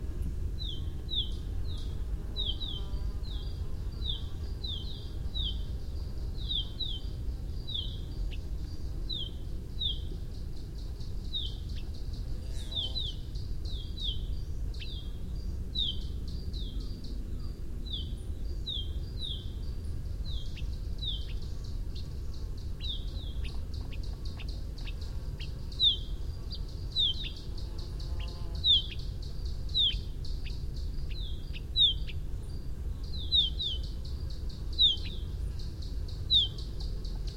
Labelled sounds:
Olive Warbler (Peucedramus taeniatus)
- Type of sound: call
- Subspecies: arizonae
- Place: Mex, Jalisco, Volcano de Colima, Mexico
- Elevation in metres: 3700
- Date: 2017-01-07 08:00